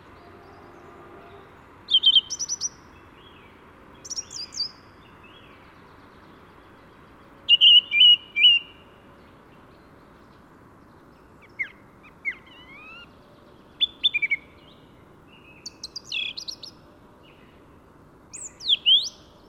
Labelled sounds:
Song Thrush (Turdus philomelos)
- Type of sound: song